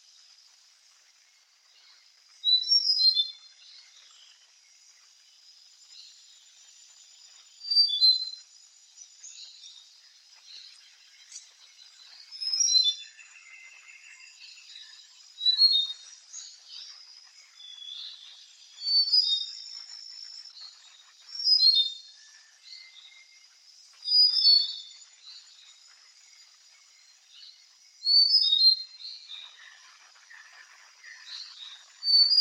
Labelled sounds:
Bornean Blue Flycatcher (Cyornis superbus)
- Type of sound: song